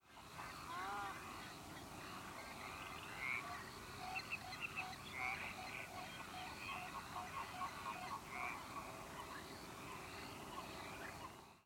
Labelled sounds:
Western Swamphen (Porphyrio porphyrio)
- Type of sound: call, song
- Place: Villeneuve-lès-Maguelone, Hérault, Occitanie, France
- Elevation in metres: 0
- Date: 2020-06-11 04:00